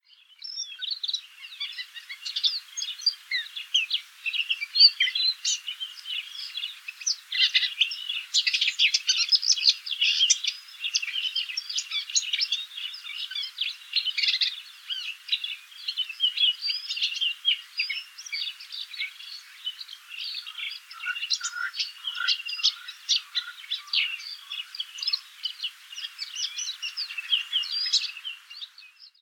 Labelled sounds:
Marsh Warbler (Acrocephalus palustris)
- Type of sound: song
- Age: adult
- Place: City of Matlosana, Southern DC, North West, South Africa
- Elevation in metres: 1400
- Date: 2020-01-18 05:30
- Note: Bird warbling softly from thick bush